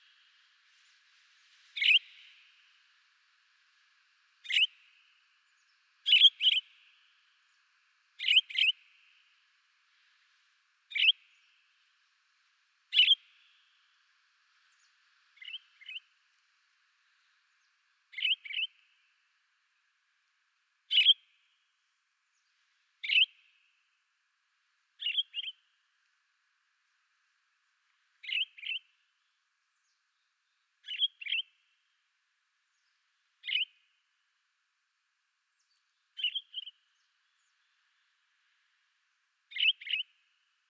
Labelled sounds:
Pine Grosbeak (Pinicola enucleator)
- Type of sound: call